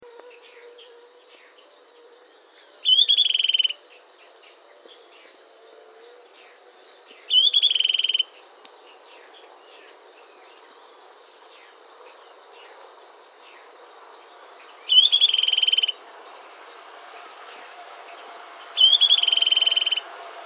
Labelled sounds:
Ashy-headed Greenlet (Hylophilus pectoralis)
- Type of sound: song
- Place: C. P. Limón, Bellavista, San Martin, Peru
- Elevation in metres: 280
- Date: 2013-09-19 16:20
- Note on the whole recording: Few meters above me, not seen calling though birds seen secs before. Volume slightly increased